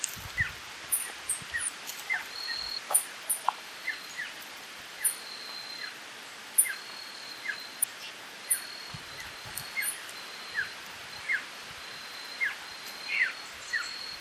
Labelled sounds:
Plain Antvireo (Dysithamnus mentalis)
- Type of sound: call
- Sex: male
- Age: adult
- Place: Cristianópolis, Fazenda Marco Polo - Goiás, Brazil
- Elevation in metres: 800
- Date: 2022-07-09 10:45